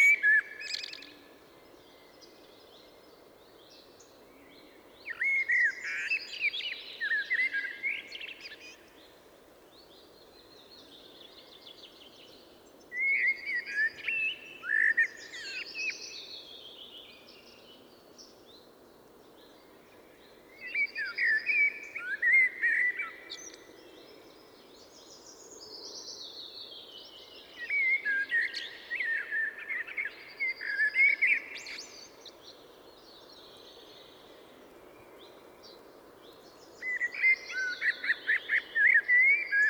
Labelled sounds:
Common Blackbird (Turdus merula)
- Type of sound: song